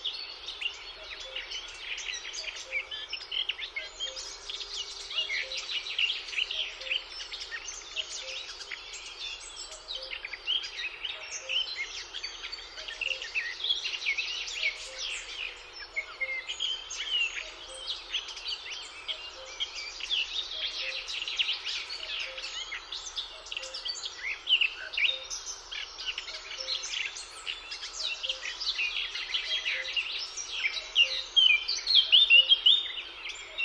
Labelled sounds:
Eurasian Blackcap (Sylvia atricapilla)
- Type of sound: song